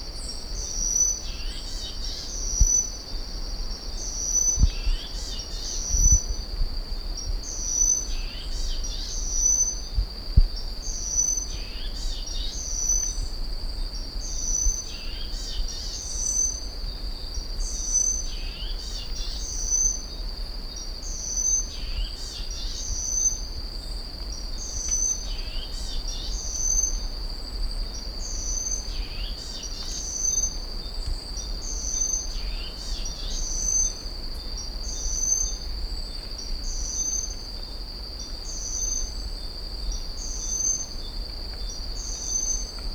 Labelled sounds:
Taliabu Bush Warbler (Locustella portenta)
- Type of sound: song